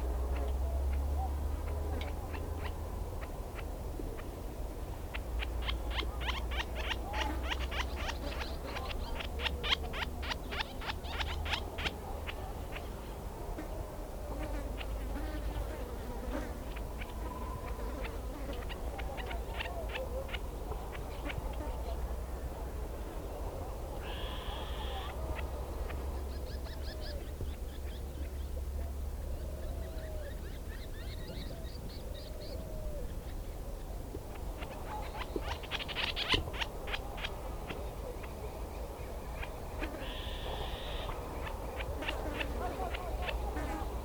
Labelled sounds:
Scissor-tailed Kite (Chelictinia riocourii)